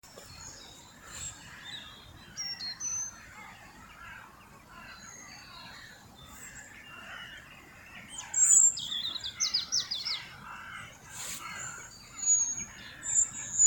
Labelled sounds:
European Robin (Erithacus rubecula)
- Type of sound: song
- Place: Buchs, Werdenberg, Sankt Gallen, Switzerland
- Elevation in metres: 440
- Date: 2023-11-12 07:00